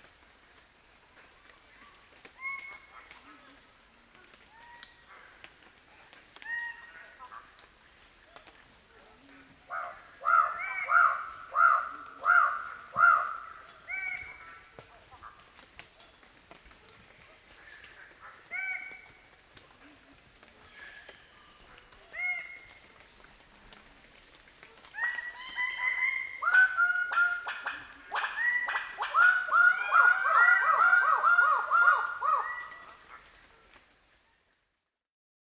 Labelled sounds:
Lesser Bird-of-paradise (Paradisaea minor)
- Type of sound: song